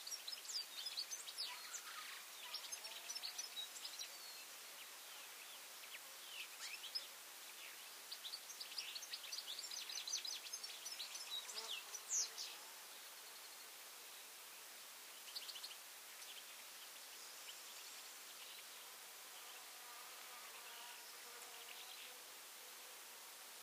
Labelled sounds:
European Goldfinch (Carduelis carduelis)